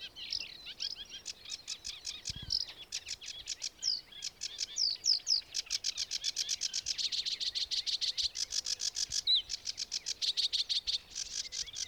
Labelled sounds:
Sedge Warbler (Acrocephalus schoenobaenus)
- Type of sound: song